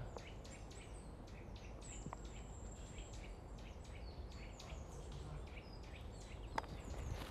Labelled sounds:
Eurasian Nuthatch (Sitta europaea)
- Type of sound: call
- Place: Dovhe, Drohobyts'kyi district, Lviv Oblast, Ukraine
- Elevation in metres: 300
- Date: 2023-10-05 10:00